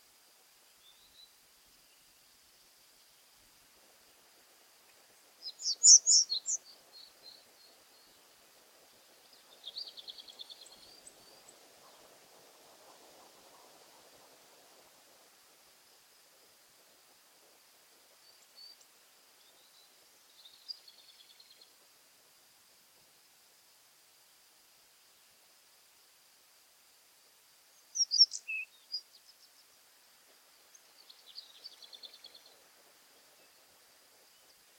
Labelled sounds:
Semicollared Flycatcher (Ficedula semitorquata)
- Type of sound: song